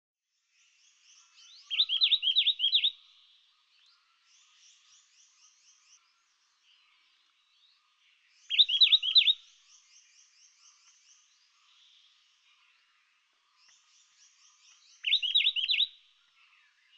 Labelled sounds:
Tawny-breasted Wren-Babbler (Spelaeornis longicaudatus)
- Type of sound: song
- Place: Shilong - Cherrapunjee rd, Meghalaya, India
- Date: 2018-03-27 06:00